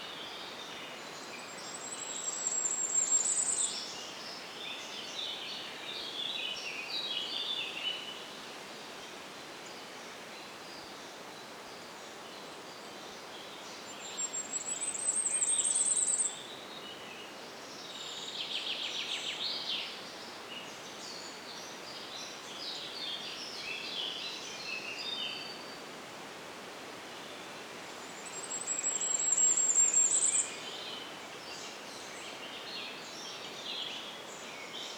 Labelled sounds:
Common Firecrest (Regulus ignicapilla)
- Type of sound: song